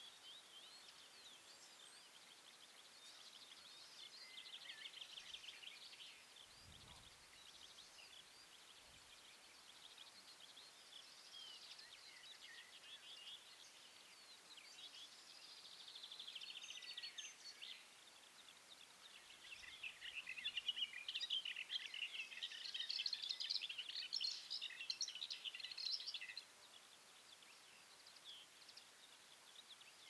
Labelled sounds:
Booted Warbler (Iduna caligata)
- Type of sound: song